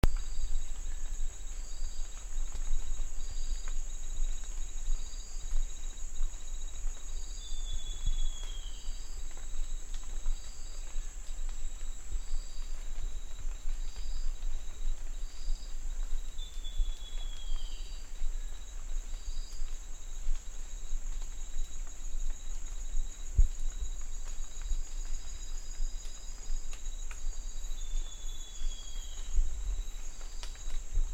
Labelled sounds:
Southern Chestnut-tailed Antbird (Sciaphylax hemimelaena)
- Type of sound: song
- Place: Porto Velho, Rondônia, Brazil
- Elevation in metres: 100
- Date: 2011-02-18 08:00